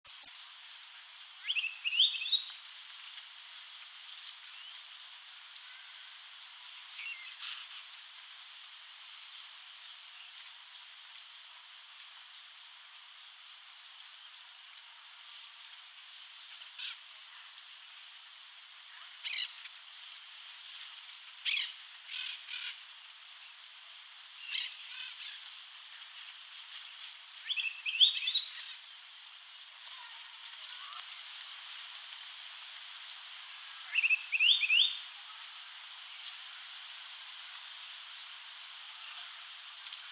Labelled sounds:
Helmeted Manakin (Antilophia galeata)
- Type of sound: song
- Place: Sacramento, Minas Gerais, Brazil
- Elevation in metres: 1300
- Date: 2012-09-15 10:30